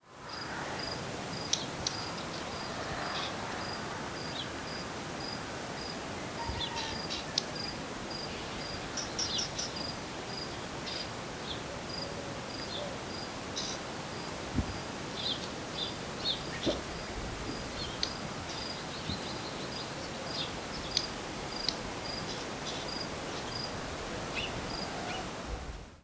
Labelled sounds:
Common Redstart (Phoenicurus phoenicurus)
- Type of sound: call
- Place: Junqueira--Sapal da Moita, Castro Marim, Faro, Portugal
- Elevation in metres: 0
- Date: 2022-09-04 08:27